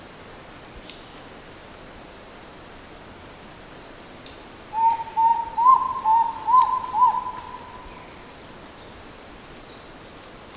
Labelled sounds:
Spotted Antpitta (Hylopezus macularius)
- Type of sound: song
- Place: Iwokrama River Lodge, Guyana
- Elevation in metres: 70
- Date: 2012-11-02 16:30